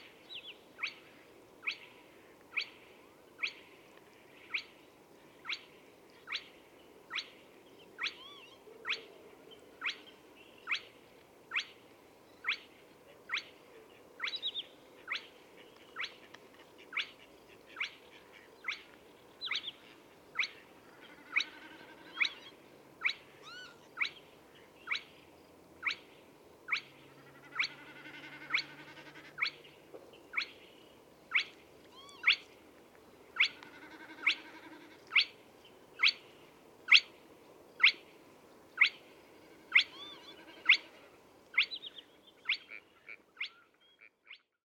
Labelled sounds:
Spotted Crake (Porzana porzana)
- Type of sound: song